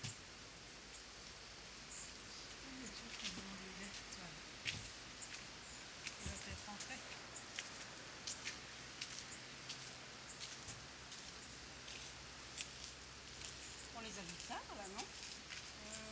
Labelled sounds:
Mediterranean Flycatcher (Muscicapa tyrrhenica)
- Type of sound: call